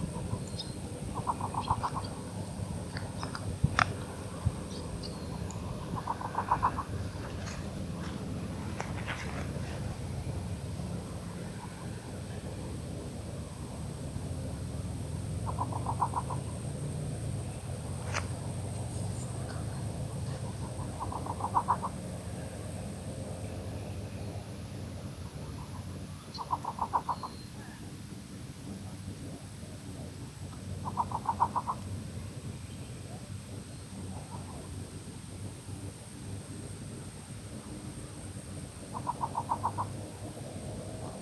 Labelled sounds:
Least Bittern (Ixobrychus exilis)
- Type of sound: song